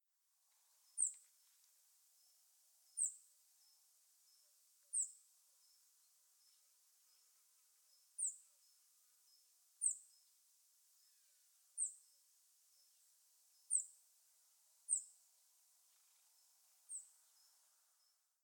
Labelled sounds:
Rock Bunting (Emberiza cia)
- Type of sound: alarm call
- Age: adult
- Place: Zavrhek, Municipality of Divača, Sežana, Slovenia
- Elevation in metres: 360
- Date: 2019-07-25 07:30
- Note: Adult alarming while carrying food for young